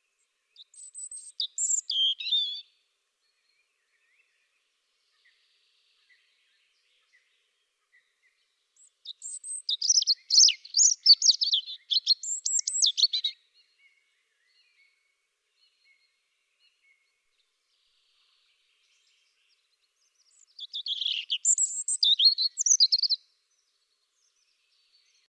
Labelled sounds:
European Robin (Erithacus rubecula)
- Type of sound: Song